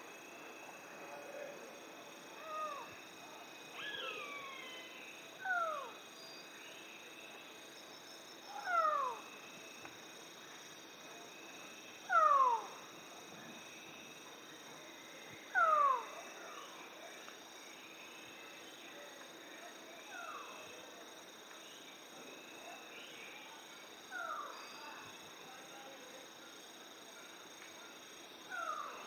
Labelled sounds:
Collared Forest Falcon (Micrastur semitorquatus)